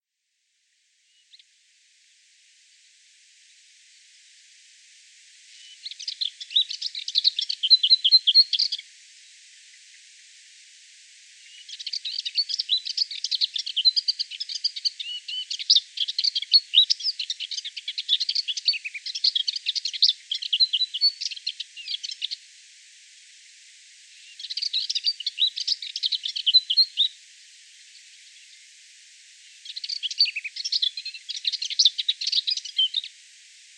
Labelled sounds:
Eastern Subalpine Warbler (Curruca cantillans)
- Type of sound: song
- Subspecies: albistriata
- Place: Lesvos, Northern Aegean, Egeo, Greece
- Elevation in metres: 80
- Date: 2016-05-20 10:30
- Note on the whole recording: Filtering of background noise. Habitat: shrubs